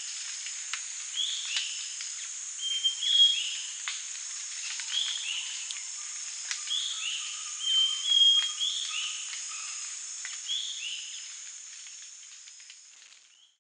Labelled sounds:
Rufous-winged Philentoma (Philentoma pyrhoptera)
- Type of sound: song